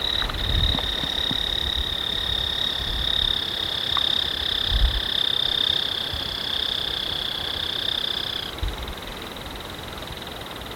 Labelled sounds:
Loja Tapaculo (Scytalopus androstictus)
- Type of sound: song